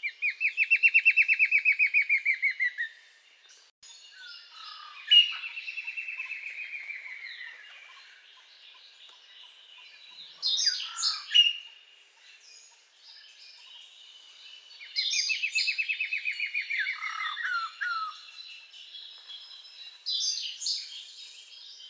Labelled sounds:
Ivory-billed Woodcreeper (Xiphorhynchus flavigaster)
- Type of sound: song